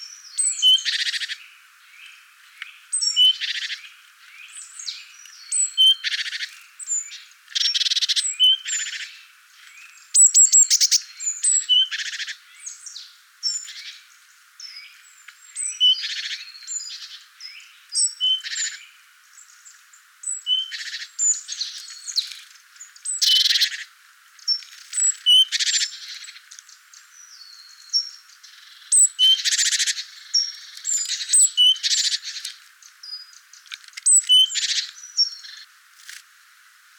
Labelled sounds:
Great Tit (Parus major)
- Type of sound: call
- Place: Tombeek Heide, Belgium
- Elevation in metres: 80
- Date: 2021-03-20 16:00